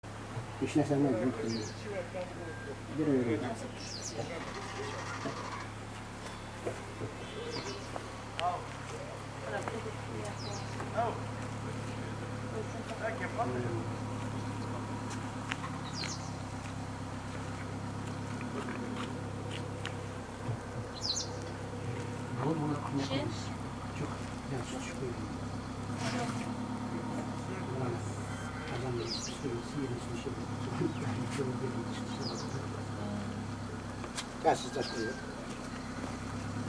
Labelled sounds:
White Wagtail (Motacilla alba)
- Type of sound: call
- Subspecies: personata
- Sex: male
- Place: Turbat, Kazygurt District, South Kazakhstan, Kazakhstan
- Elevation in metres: 800
- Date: 2014-05-05 07:30